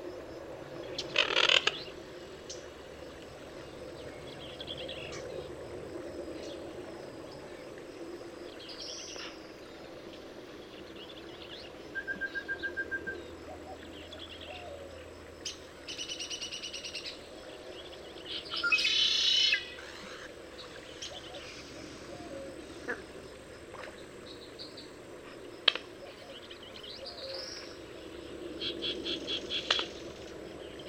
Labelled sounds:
American Coot (Fulica americana)
- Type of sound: call